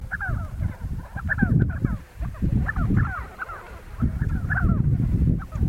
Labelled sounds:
Spotted Sandgrouse (Pterocles senegallus)
- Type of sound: call
- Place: Errachidia Province, Drâa-Tafilalet, Morocco
- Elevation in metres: 750
- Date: 2017-04-06 07:00